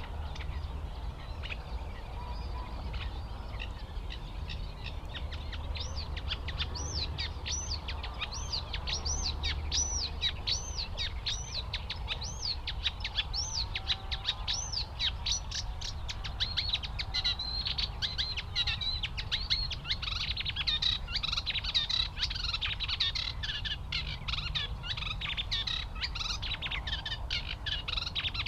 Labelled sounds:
Eurasian Reed Warbler (Acrocephalus scirpaceus)
- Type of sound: song